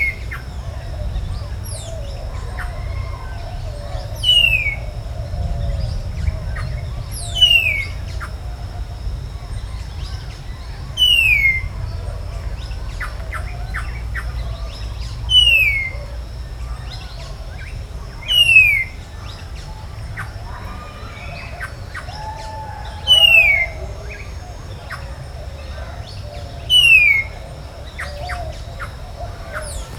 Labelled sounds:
Rufous-backed Thrush (Turdus rufopalliatus)